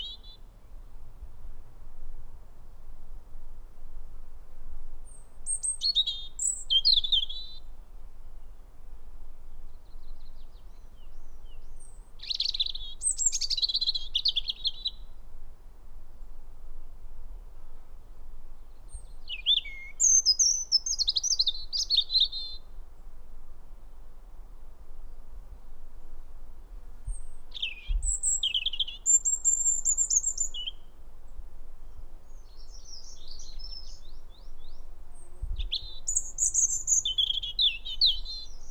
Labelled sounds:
European Robin (Erithacus rubecula)
- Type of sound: song